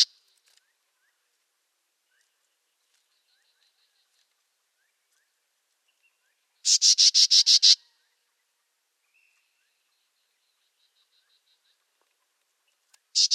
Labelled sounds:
Black-tailed Gnatcatcher (Polioptila melanura)